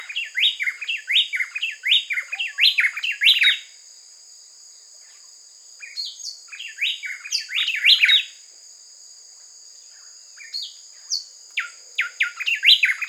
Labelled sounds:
Buff-breasted Wren (Cantorchilus leucotis)
- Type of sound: song
- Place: Reserva Natural Palmarí, Rio Javarí, AM, Brazil
- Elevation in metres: 80